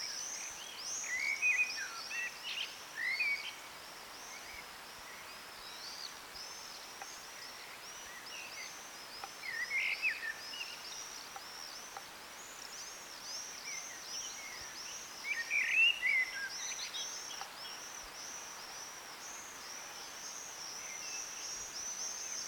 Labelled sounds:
Common Swift (Apus apus)